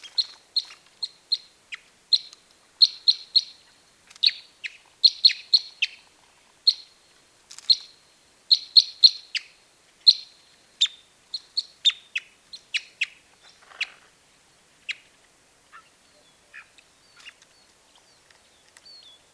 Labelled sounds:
Red Crossbill (Loxia curvirostra)
- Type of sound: alarm call, call, flight call
- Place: Vällen, Sweden
- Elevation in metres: 10
- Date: 2020-03-06 07:50